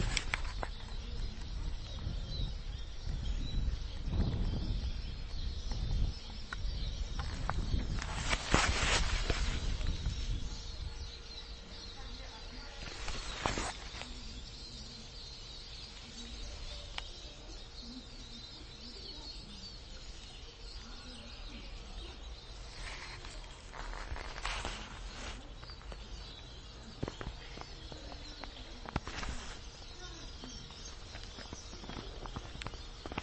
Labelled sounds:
Eurasian Siskin (Spinus spinus)
- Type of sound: call, song
- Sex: female, male
- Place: Gmina Kęty (near Kęty), Powiat oświęcimski, Małopolskie, Poland
- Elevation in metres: 280
- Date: 2022-03-10 12:50
- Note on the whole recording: huge flock, birds were very vocal, sitting on trees and coming to feeders